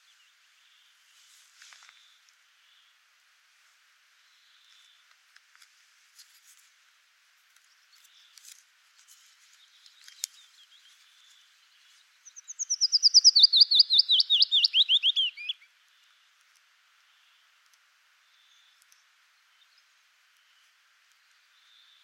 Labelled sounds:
Willow Warbler (Phylloscopus trochilus)
- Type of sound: song